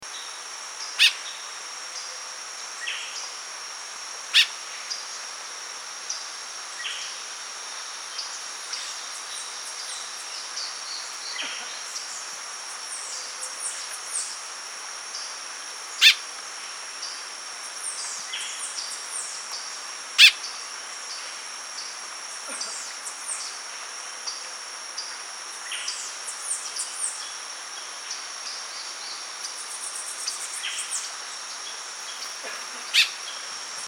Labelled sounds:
Scarlet-rumped Tanager (Ramphocelus passerinii)
- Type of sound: call
- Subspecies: costaricensis
- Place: Esquinas lodge, Piedras Blancas NP, Puntarenas, Costa Rica
- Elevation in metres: 260
- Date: 2016-12-11 13:55